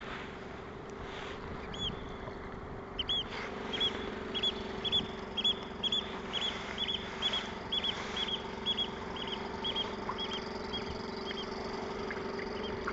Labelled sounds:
Eurasian Oystercatcher (Haematopus ostralegus)
- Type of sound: alarm call, flight call
- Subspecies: longipes
- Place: Bolshaja Kokshaga, Russian Federation
- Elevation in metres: 80
- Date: 2013-04-30 09:00